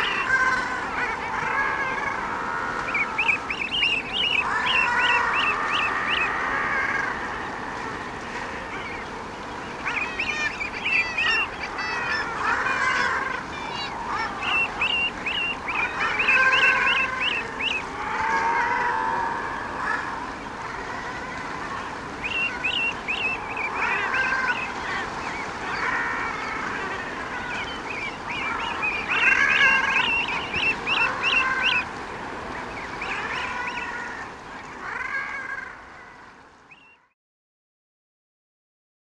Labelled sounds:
Common Murre (Uria aalge)